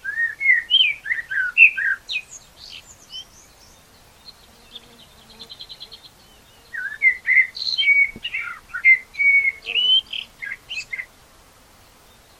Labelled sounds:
Common Blackbird (Turdus merula)
- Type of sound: song